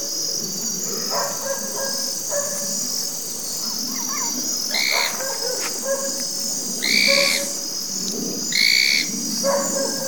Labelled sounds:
Acre Tody-Tyrant (Hemitriccus cohnhafti)
- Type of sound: call